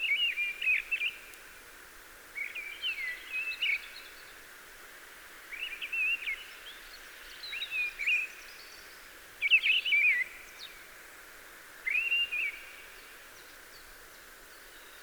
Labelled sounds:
Mistle Thrush (Turdus viscivorus)
- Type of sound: song